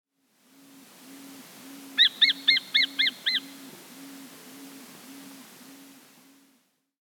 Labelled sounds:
Sacred Kingfisher (Todiramphus sanctus)
- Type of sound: song
- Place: Yathong Nature Reserve, Eastern Boundary, New South Wales, Australia
- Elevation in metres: 190
- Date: 2021-10-05 03:30
- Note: Call at night